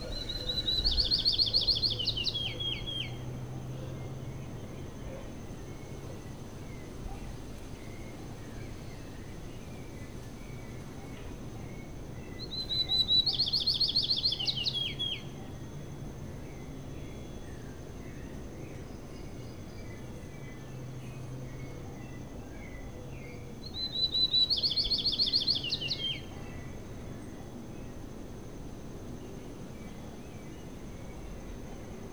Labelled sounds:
Morelet's Seedeater (Sporophila morelleti)
- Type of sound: song
- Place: Coatzacoalcos, Coatzacoalcos Municipality, Veracruz, Mexico
- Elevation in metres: 20
- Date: 2022-04-21 12:00
- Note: Recorded on the backyard, bird seen in a Litchy tree